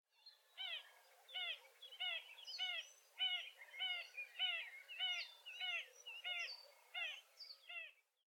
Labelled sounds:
Acacia Pied Barbet (Tricholaema leucomelas)
- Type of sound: call
- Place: JB Marks Local Municipality (near Buffelsvallei), Southern DC, North West, South Africa
- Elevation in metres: 1500
- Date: 2022-03-27 05:30